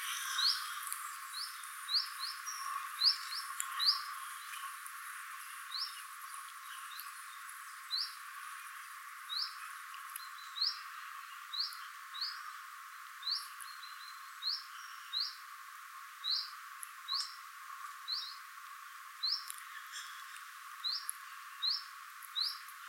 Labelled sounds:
Common Chiffchaff (Phylloscopus collybita)
- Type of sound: call
- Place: Bobingen / Schwettinger -in Bayern, Germany
- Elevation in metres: 516
- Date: 2018-09-28